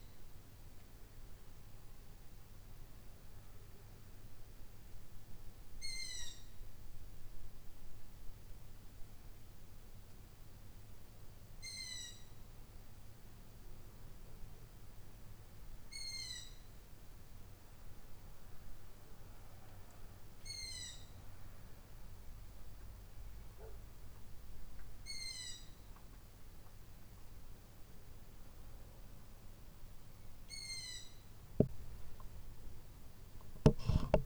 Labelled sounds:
Long-eared Owl (Asio otus)
- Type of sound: begging call